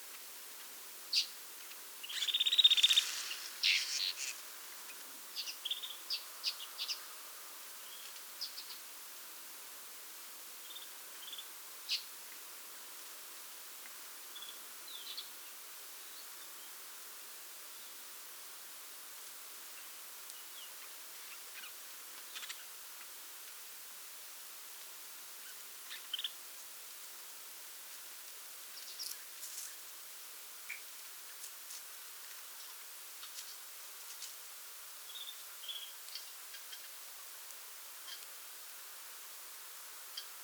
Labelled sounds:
Snow Bunting (Plectrophenax nivalis)